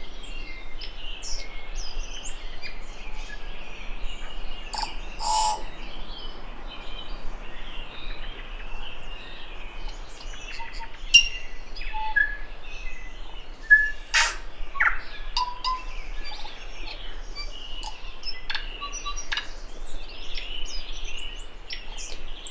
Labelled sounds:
Tui (Prosthemadera novaeseelandiae)
- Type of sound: song